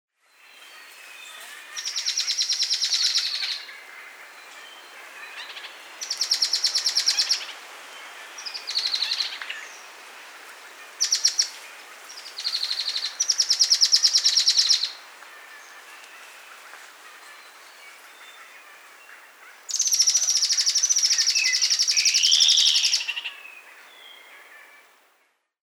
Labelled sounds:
Yellowhead (Mohoua ochrocephala)
- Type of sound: call, song
- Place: Ulva Island, New Zealand
- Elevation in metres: 50
- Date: 2016-11-11 15:30
- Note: Calls and song from a group of 4 birds in interaction about 2-5m up in understory of native forest